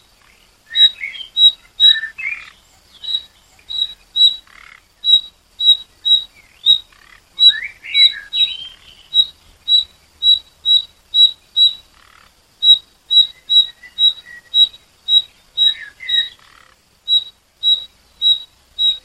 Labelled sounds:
Common Nightingale (Luscinia megarhynchos)
- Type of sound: call